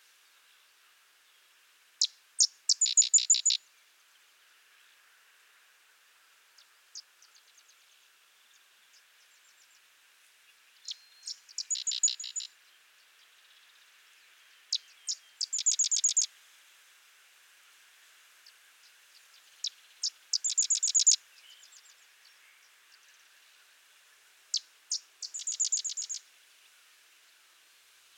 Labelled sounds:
Sedge Wren (Cistothorus stellaris)
- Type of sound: song